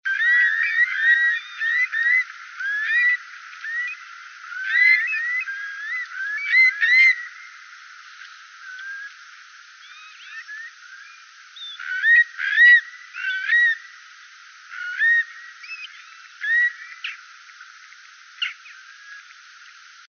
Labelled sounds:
Eurasian Curlew (Numenius arquata)
- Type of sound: call
- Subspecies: arquata
- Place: Cresswell Pond, Northumberland, United Kingdom
- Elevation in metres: 4
- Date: 2010-11-28 15:30